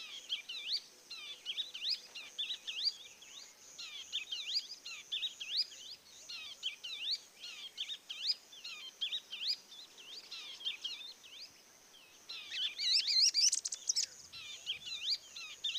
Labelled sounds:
Copper Sunbird (Cinnyris cupreus)